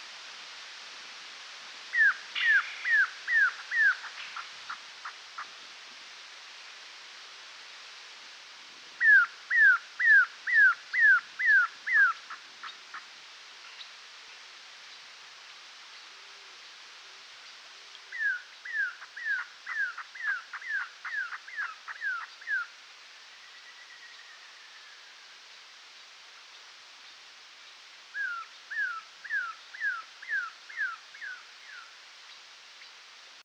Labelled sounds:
Glossy Antshrike (Sakesphorus luctuosus)
- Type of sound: call